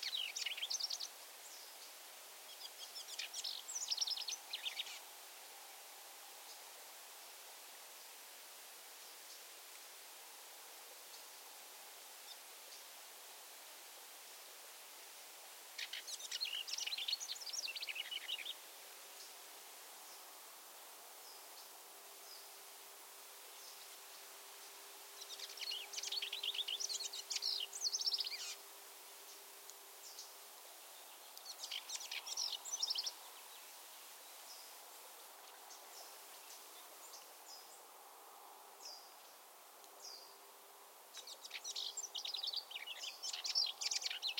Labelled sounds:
House Wren (Troglodytes aedon)
- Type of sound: song